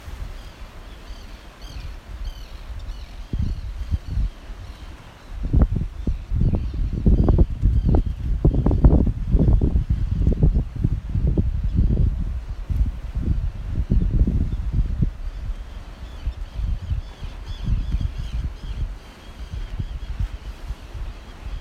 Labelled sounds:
Common Tern (Sterna hirundo)
- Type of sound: flight call
- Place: Terceira Island, Açores, Portugal
- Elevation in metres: 10
- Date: 2019-08-08 08:30